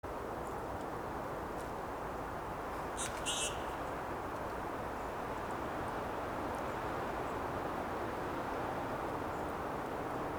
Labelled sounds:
Common Goldeneye (Bucephala clangula)
- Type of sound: song
- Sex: male
- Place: Noyabrsk, Gorod Noyabr'sk, Yamalo-Nenetskiy, Russian Federation
- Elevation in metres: 100
- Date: 2018-05-28 02:30